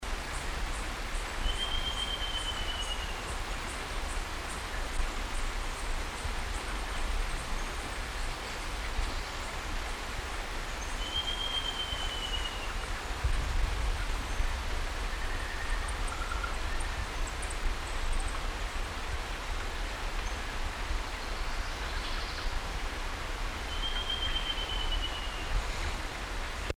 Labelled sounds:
Slaty-crowned Antpitta (Grallaricula nana)
- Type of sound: song
- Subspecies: nana
- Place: Finca La Selva (Quebrada San Jose), sobre Toche, Cajamarca, Tolima, Colombia
- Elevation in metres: 2742
- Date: 1998-08-18 18:09